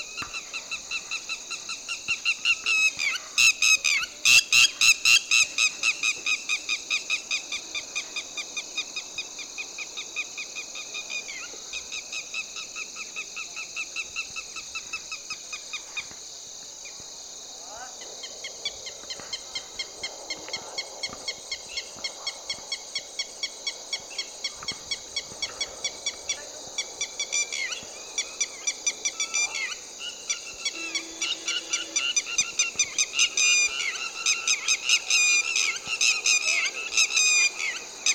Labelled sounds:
Red-wattled Lapwing (Vanellus indicus)
- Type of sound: call